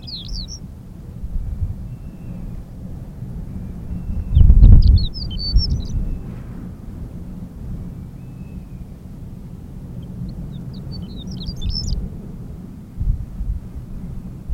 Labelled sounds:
Horned Lark (Eremophila alpestris)
- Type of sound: song